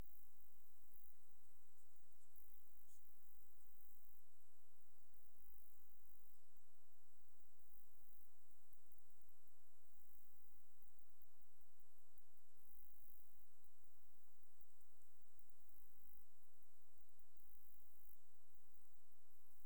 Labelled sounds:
Caribbean meadow katydid (Conocephalus cinereus)
- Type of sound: calling song
- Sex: male
- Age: adult
- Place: Lesser Antilles: Bonaire, Kralendijk, Waterzuivering, S. Kaminda Lagun, Netherlands
- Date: 2022-11-25 11:11